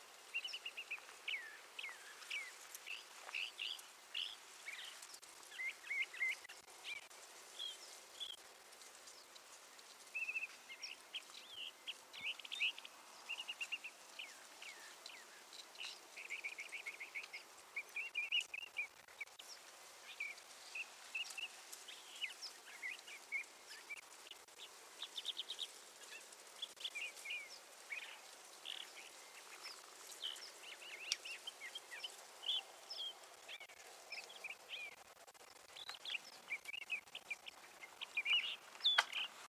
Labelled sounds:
Crissal Thrasher (Toxostoma crissale)
- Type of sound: song